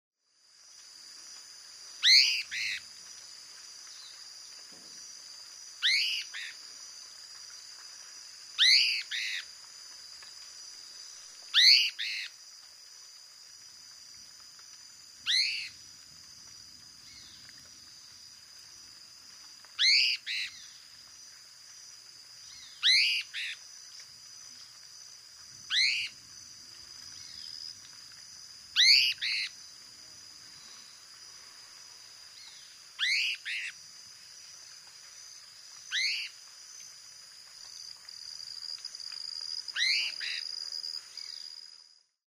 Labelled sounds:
Lesser Kiskadee (Philohydor lictor)
- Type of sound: call
- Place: Caño La Rompida, Vichada, Colombia
- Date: 2021-11-21 16:00